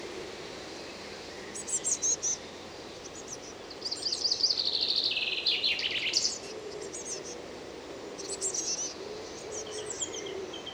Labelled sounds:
Common Chaffinch (Fringilla coelebs)
- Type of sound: song
- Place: Arrondissement de Rouen (near Jumièges), Seine-Maritime, Normandie, Abbaye de Jumièges, France
- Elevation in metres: 10
- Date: 2022-05-20 14:36